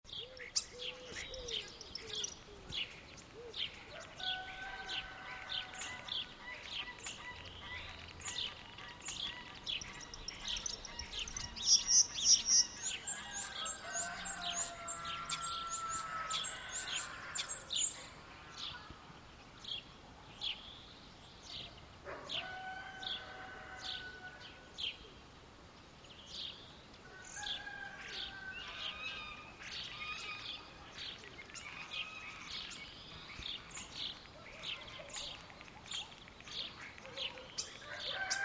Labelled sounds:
Common Starling (Sturnus vulgaris)
- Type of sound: song
- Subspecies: vulgaris
- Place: Toky, Pidvolochys'kyi district, Ternopil's'ka oblast, Ukraine
- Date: 2014-05-13